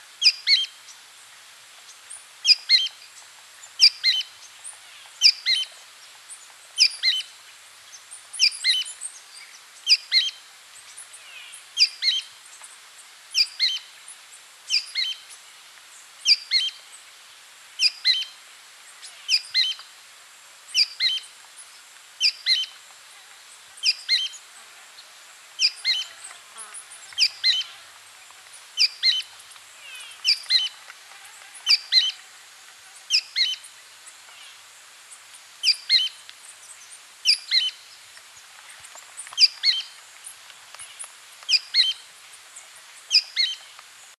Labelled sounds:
Sooty-fronted Spinetail (Synallaxis frontalis)
- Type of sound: song